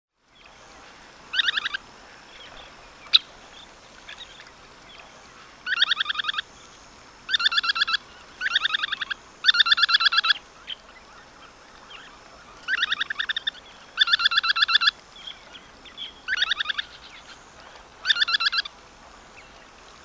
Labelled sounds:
Semipalmated Sandpiper (Calidris pusilla)
- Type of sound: call
- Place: Merritt Island NWR, Pumphouse Road, Brevard County, Florida, United States
- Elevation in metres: 0
- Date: 2018-05-10 08:50